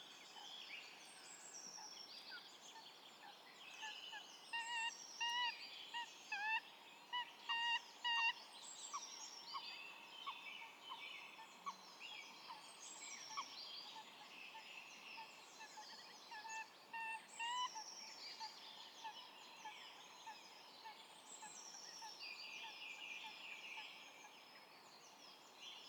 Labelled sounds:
Eurasian Coot (Fulica atra)
- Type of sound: call
- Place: Ärtsjöarna, Falun, Sweden
- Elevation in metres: 180
- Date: 2020-05-03 04:30